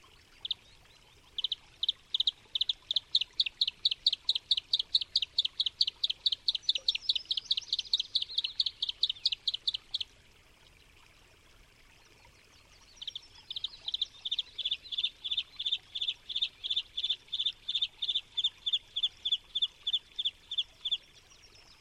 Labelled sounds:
Bluethroat (Luscinia svecica)
- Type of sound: song